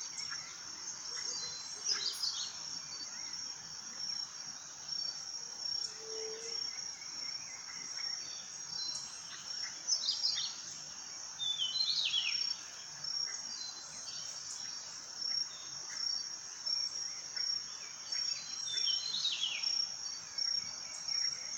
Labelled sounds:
Rufous-breasted Wren (Pheugopedius rutilus)
- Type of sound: song